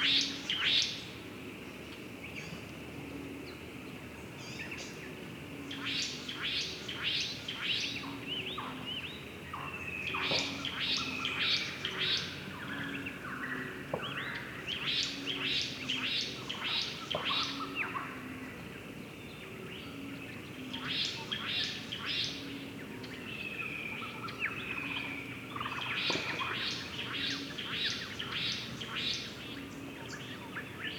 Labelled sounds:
Satin Flycatcher (Myiagra cyanoleuca)
- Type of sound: song